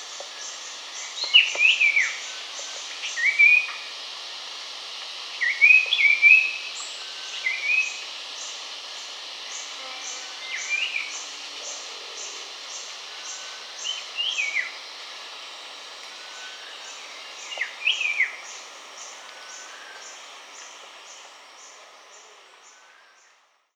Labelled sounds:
Common Iora (Aegithina tiphia)
- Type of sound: song